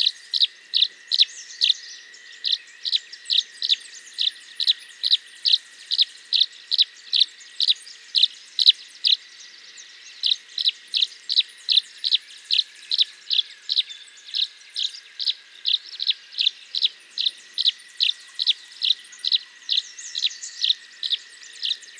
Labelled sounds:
Tree Swallow (Tachycineta bicolor)
- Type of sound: call